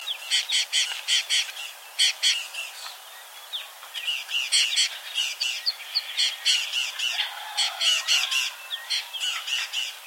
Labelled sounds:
Rattling Cisticola (Cisticola chiniana)
- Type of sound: call
- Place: Lake Chala, Tanzania
- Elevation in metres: 950
- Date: 2011-11-26 08:00